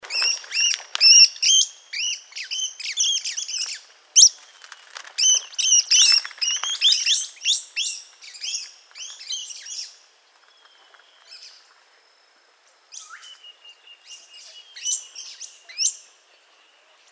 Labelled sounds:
Baird's Flycatcher (Myiodynastes bairdii)
- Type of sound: call
- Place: Quebrada Frejolillo, Lambayeque, Peru
- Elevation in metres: 600
- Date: 2010-01-09 17:00